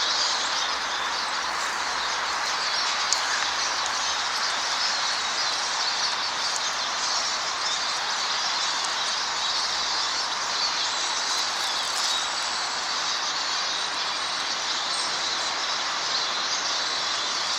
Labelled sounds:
Eurasian Siskin (Spinus spinus)
- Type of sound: call